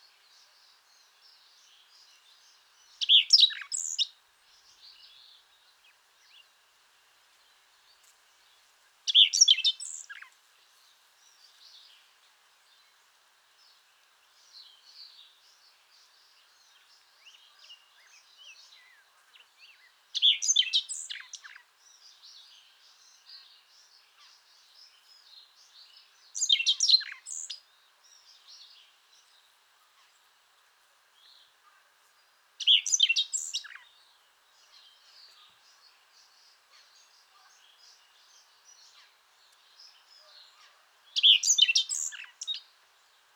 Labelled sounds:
Orange-billed Nightingale-Thrush (Catharus aurantiirostris)
- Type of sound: song